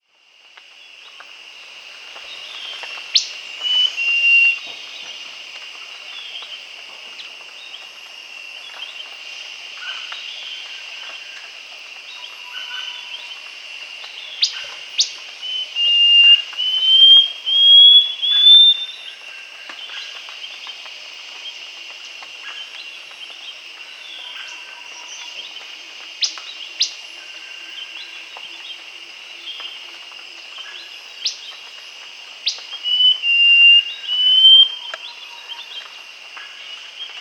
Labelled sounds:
Scaly-crowned Babbler (Malacopteron cinereum)
- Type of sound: call
- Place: HQ & Campground, Krung Ching Waterfall Station, Khao Luang National Park, Thailand
- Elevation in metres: 170
- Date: 2014-05-21 07:30